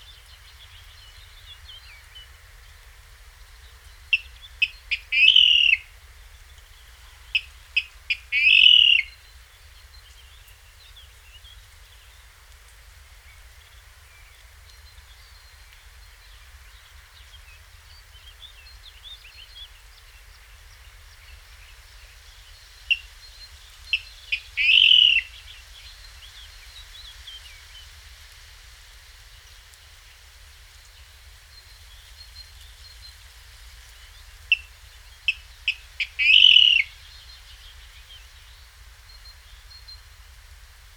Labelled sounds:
Water Rail (Rallus aquaticus)
- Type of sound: call